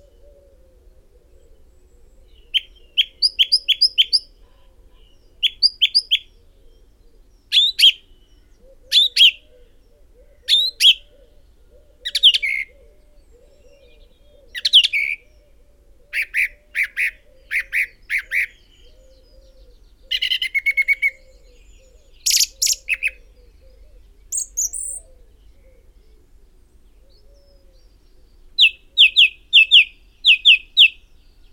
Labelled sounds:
Song Thrush (Turdus philomelos)
- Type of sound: song